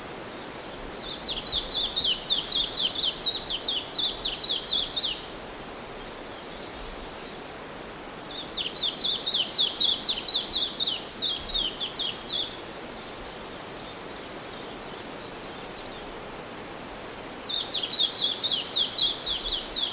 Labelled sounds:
Southern Yellow White-eye (Zosterops anderssoni)
- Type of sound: song